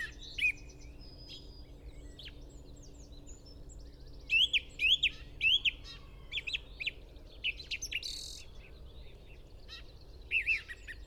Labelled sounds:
Song Thrush (Turdus philomelos)
- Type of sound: song